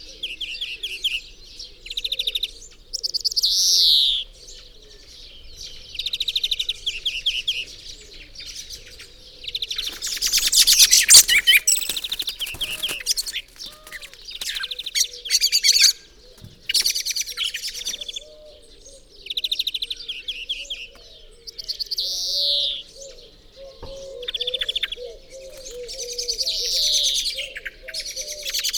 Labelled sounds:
European Greenfinch (Chloris chloris)
- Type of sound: song